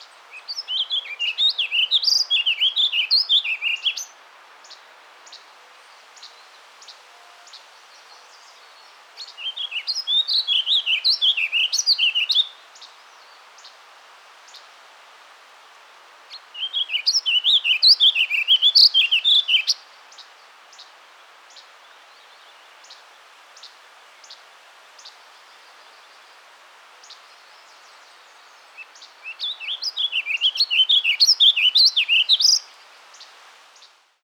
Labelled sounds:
Warbling Vireo (Vireo gilvus)
- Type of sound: song